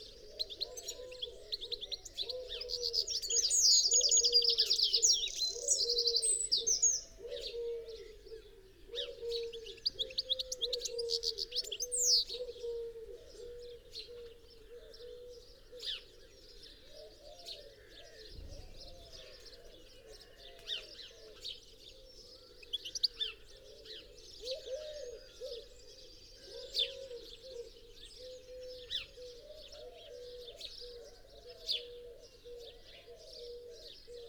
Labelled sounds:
European Goldfinch (Carduelis carduelis)
- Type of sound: song